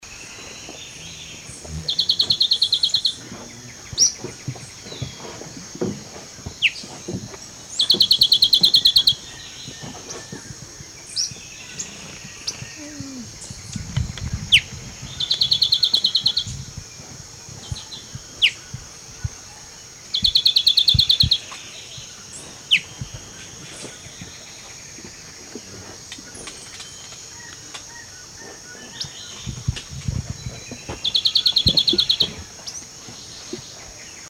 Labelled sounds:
Tropical Gnatcatcher (Polioptila plumbea)
- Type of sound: song
- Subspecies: parvirostris
- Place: Orellana: 'Tiputini Biodiversity Station', Ecuador
- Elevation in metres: 235
- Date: 2003-04-16 07:50